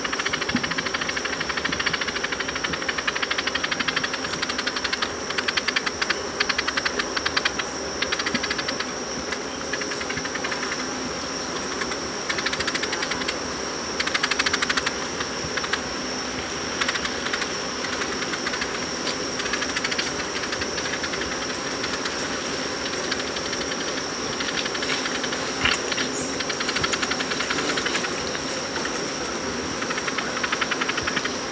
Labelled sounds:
Bar-winged Wood Wren (Henicorhina leucoptera)
- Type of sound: alarm call
- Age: adult
- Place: Alto Nieve, east of Abra Patricia, San Martín, Peru
- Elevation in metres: 2000
- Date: 2022-11-15 11:00